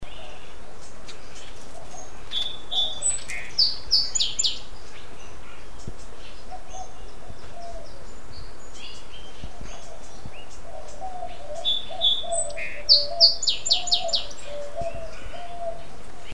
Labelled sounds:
Song Sparrow (Melospiza melodia)
- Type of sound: song
- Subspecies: rivularis
- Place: Rio La Purisima above San Isidro, Baja Sur, Mexico
- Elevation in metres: 100
- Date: 2007-03-16 08:00